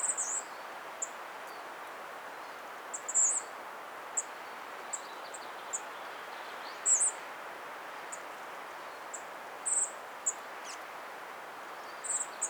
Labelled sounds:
Madeira Firecrest (Regulus madeirensis)
- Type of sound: call